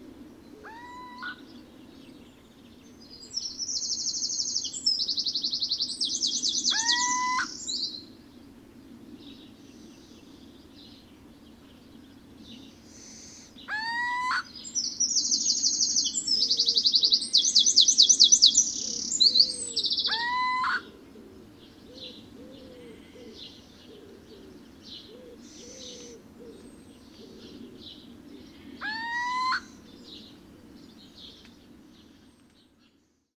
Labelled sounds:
Little Owl (Athene noctua)